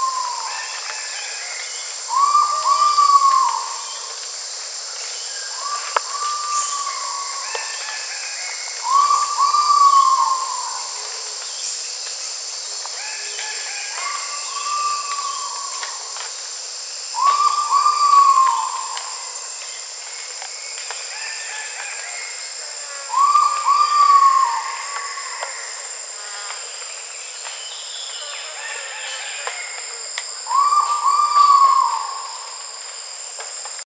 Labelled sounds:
Ivory-breasted Pitta (Pitta maxima)
- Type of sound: song